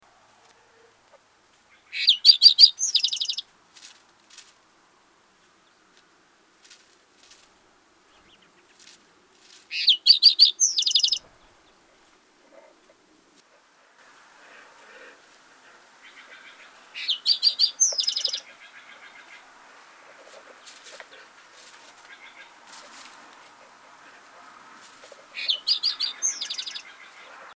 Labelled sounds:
Spotted Towhee (Pipilo maculatus)
- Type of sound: call
- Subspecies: montanus
- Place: Black Canyon of the Gunnison River, Gunnison Co, CO, United States
- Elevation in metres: 2600
- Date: 2015-04-21 15:27